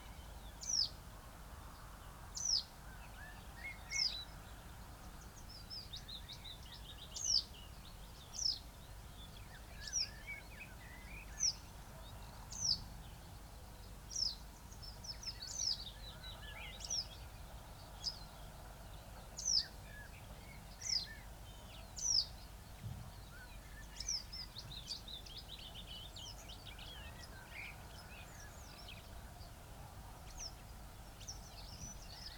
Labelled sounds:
Western Yellow Wagtail (Motacilla flava)